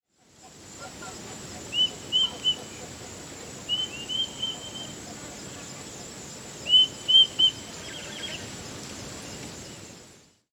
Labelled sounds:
Gabar Goshawk (Micronisus gabar)
- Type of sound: call
- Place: Manyeleti Game Reserve, South Africa
- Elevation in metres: 360
- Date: 2023-08-31 17:30